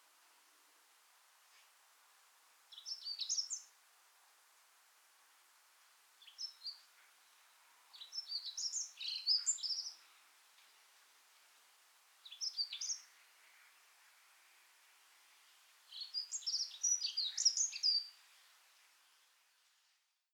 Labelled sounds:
Dunnock (Prunella modularis)
- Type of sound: song